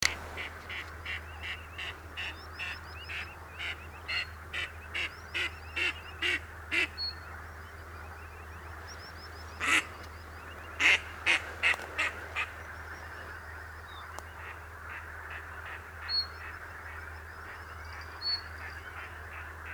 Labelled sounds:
Eurasian Teal (Anas crecca)
- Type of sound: flight call
- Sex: female
- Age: adult
- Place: Mariinsko-Posadskiy rayon, Chuvashia, Russian Federation
- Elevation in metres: 50
- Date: 2023-05-16 20:30